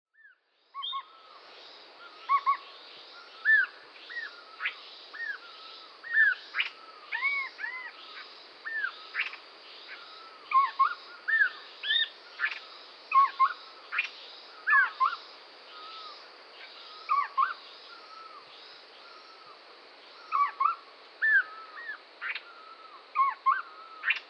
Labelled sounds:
Coral-billed Scimitar Babbler (Pomatorhinus ferruginosus)
- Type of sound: call, song
- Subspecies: albogularis
- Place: Tambon Khlong Nam Lai, Amphoe Khlong Lan, Chang Wat Kamphaeng Phet, Thailand
- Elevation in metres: 1300
- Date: 2016-02-19 18:00